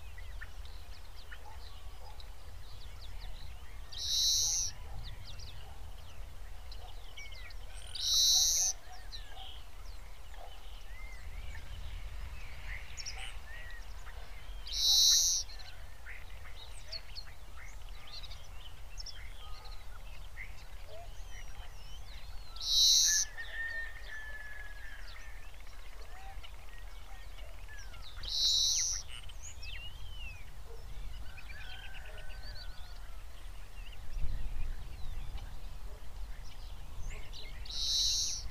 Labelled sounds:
European Greenfinch (Chloris chloris)